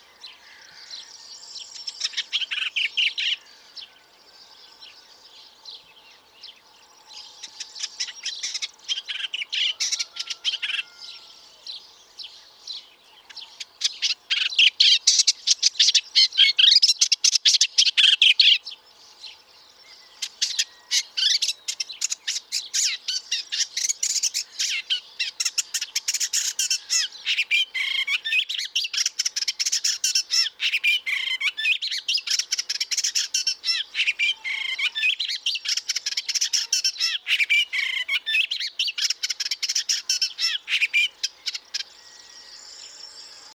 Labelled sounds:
Eastern Olivaceous Warbler (Iduna pallida)
- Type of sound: song